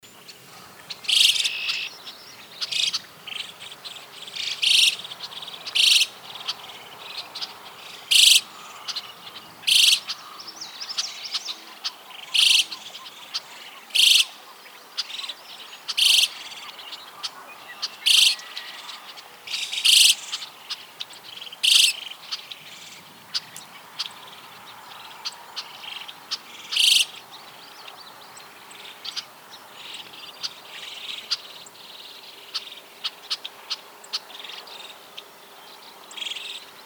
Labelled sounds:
Yellow-headed Blackbird (Xanthocephalus xanthocephalus)
- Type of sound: call
- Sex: male
- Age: juvenile
- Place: Goose Lake Natural Area, Hebron, McHenry County, Illinois, United States
- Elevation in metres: 260
- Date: 2016-07-04 10:16